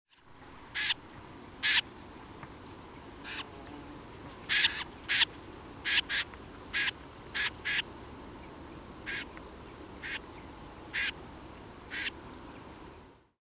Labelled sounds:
Common Snipe (Gallinago gallinago)
- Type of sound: flight call
- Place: Uitkerkse polders, West-Vlaanderen, Belgium
- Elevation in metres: 0
- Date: 2020-09-09 09:15